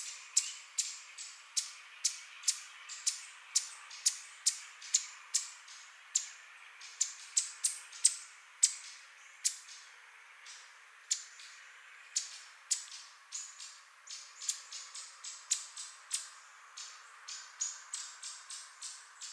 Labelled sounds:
Ovenbird (Seiurus aurocapilla)
- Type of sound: call